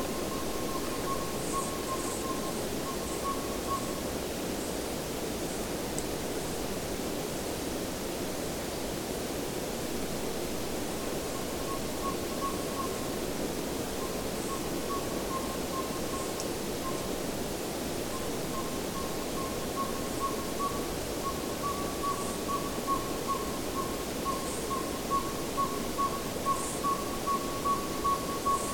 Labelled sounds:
Northern Saw-whet Owl (Aegolius acadicus)